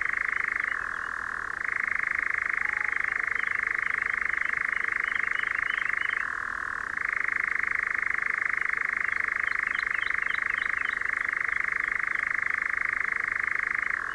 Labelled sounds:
European Nightjar (Caprimulgus europaeus)
- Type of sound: song